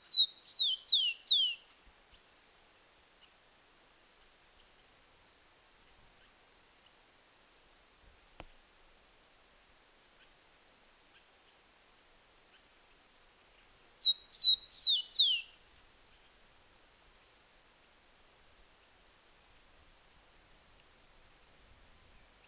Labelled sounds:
Rufous-collared Sparrow (Zonotrichia capensis)
- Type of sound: song